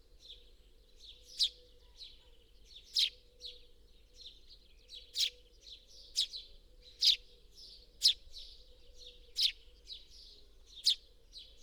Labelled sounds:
Eurasian Tree Sparrow (Passer montanus)
- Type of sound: call